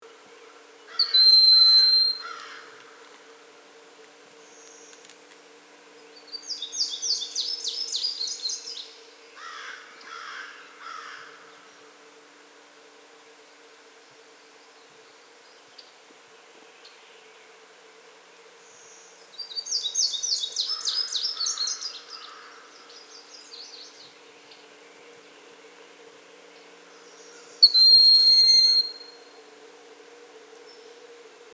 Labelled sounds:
Broad-winged Hawk (Buteo platypterus)
- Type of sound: call
- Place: Forestville/Mystery Cave State Park, Fillmore County, Minnesota, United States
- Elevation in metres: 380
- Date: 2015-05-09 06:30
- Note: Calling twice from along the maple ridge trail